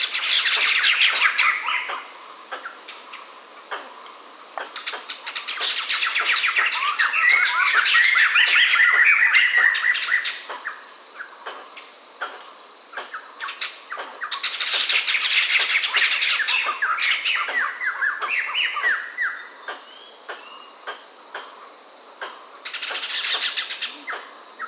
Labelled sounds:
Black-hooded Laughingthrush (Garrulax milleti)
- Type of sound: call
- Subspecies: milleti
- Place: east of Ho Tuyen Lam Lake, Dalat Plateau, Lam Ha District, Lâm Đồng, Vietnam
- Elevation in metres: 1500
- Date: 2014-03-04 14:25
- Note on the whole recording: Same birds as on XC175453